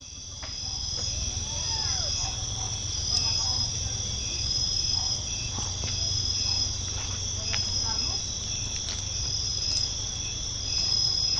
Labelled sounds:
Black-and-white Owl (Strix nigrolineata)
- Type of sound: song
- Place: La Puente, Bruzual, Yaracuy, Venezuela
- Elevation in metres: 1000
- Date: 2015-09-26 19:30
- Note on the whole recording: Jardín de la pequeña población, noche con luna llena